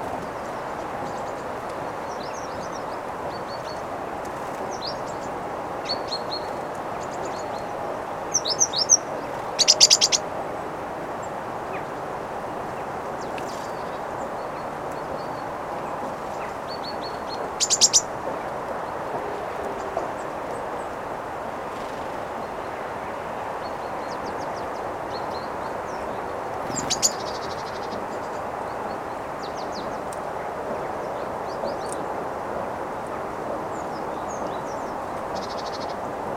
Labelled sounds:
Great Tit (Parus major)
- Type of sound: call